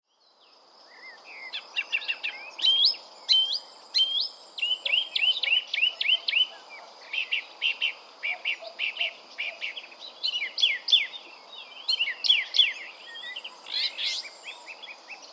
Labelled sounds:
Song Thrush (Turdus philomelos)
- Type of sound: song
- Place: Castelo de Monterrei, Verín, Galicia, Spain
- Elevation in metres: 500
- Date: 2022-05-13 21:00